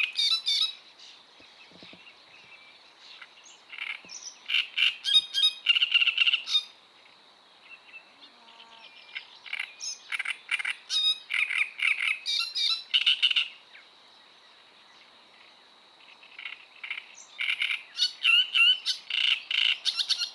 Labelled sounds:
Great Reed Warbler (Acrocephalus arundinaceus)
- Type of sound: song